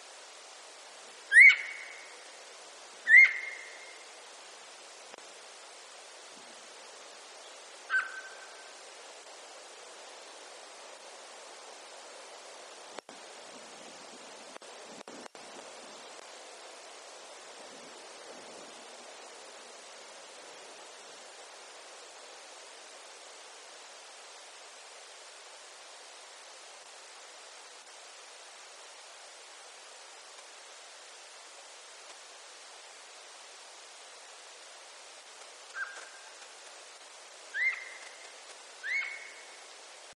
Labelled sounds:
Canada Jay (Perisoreus canadensis)
- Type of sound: call